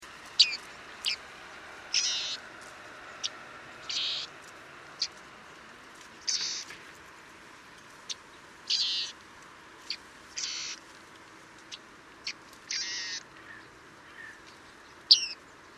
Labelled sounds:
Bearded Reedling (Panurus biarmicus)
- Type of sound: song
- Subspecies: biarmicus
- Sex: male
- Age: adult
- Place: Warsaw, Poland
- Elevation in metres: 100
- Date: 2020-01-18 13:00
- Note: one verse of real song of lonely male, this one beginning and ending with contact call road/city noise in the background - little filtered only by high pass filter